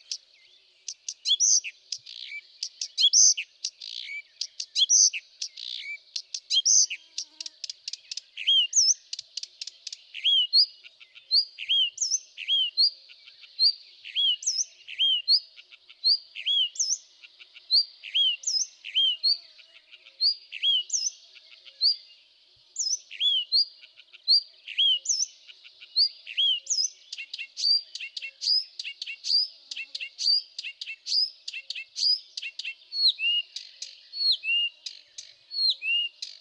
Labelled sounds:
Blyth's Reed Warbler (Acrocephalus dumetorum)
- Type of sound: song